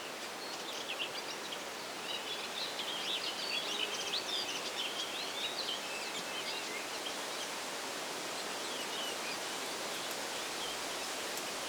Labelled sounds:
Garden Warbler (Sylvia borin)